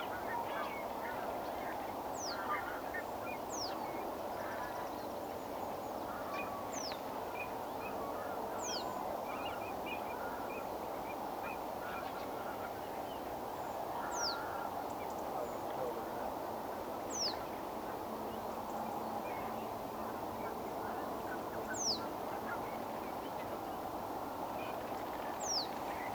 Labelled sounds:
Common Reed Bunting (Emberiza schoeniclus)
- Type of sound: call
- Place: RSPB Otmoor -- First Screen, Oxfordshire, England, United Kingdom
- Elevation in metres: 60
- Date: 2021-12-11 8:00
- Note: Bird calling from an unknown location, recorded in a hide by a pond. Cloudy morning